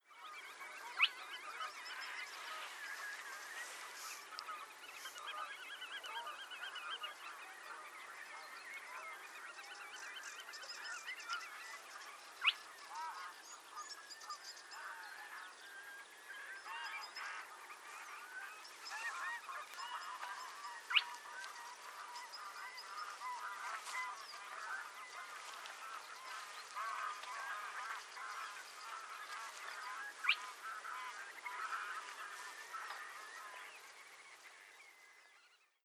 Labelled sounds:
Spotted Crake (Porzana porzana)
- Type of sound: song
- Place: De Ronde Venen (near Waverveen), De Ronde Venen, Utrecht, Netherlands
- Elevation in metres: -10
- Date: 2017-04-15 20:00
- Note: At dusk. Irregularly calling